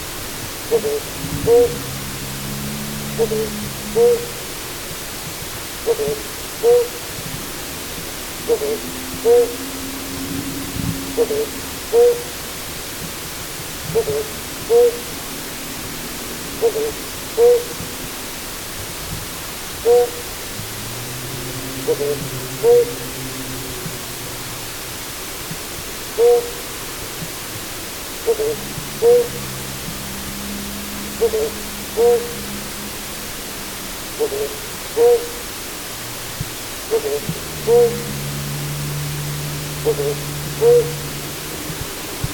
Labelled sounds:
Flammulated Owl (Psiloscops flammeolus)
- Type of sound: song
- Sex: male
- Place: Road 25S17, Greenhorn Mountains, Kern County, California, United States
- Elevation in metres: 2000
- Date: 2018-06-15 23:25
- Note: Recorded 1.3 miles south of Greenhorn Summit in an area with white fir, incense cedar, black oak, and scattered sugar pine and Jeffrey pine. Equipment: Sony PCM-M10 recorder, Sennheiser ME62 microphone, and a Telinga 22 inch parabolic dish. Edits to the file: trimmed and normalized to -3 dB